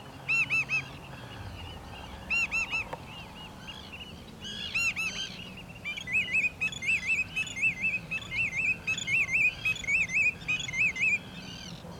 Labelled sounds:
Willet (Tringa semipalmata)
- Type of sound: call, song
- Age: adult
- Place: Eel Pond, Edgartown, Dukes County, Massachusetts, United States
- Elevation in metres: 0
- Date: 2022-05-13 19:00